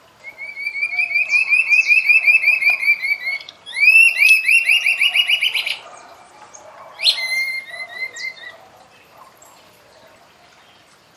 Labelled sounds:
Red-billed Scythebill (Campylorhamphus trochilirostris)
- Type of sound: song
- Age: adult
- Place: Reserva do Setor Sítio de Recreio Caraíbas-Goiânia, Goiás, Brazil
- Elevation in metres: 750
- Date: 2020-03-30 7:10